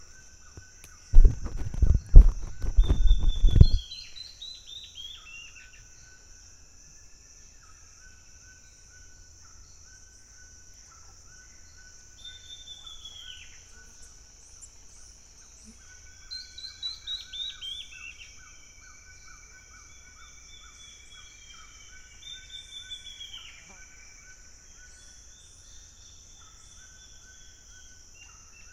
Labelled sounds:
Southern Chestnut-tailed Antbird (Sciaphylax hemimelaena)
- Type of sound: song
- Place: CICRA, PE, Peru
- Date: 2007-12-13 08:22
- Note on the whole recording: track T1690. Habitat: Terra firme. Weather: ?. Distance to observer: 5m. Id-ed by: Sight. Sex of main vocalizer: MF. Number vocalizing: 2